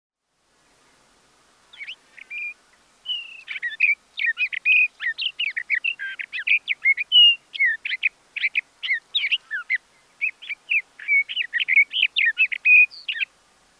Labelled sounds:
Sage Thrasher (Oreoscoptes montanus)
- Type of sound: song
- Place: Dillon, Beaverhead County, Montana, United States
- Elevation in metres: 1600
- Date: 2011-06-05 11:56